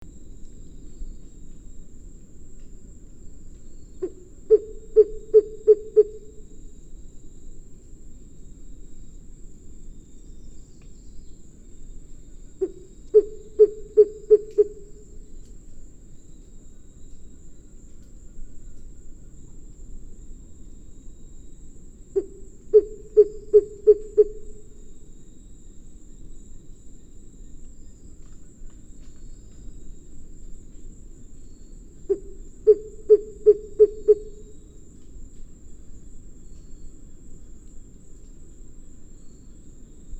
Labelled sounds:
Malagasy Coucal (Centropus toulou)
- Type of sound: song
- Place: Vohibinany, Toamasina, Madagascar
- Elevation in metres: 30
- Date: 2010-11-26 17:30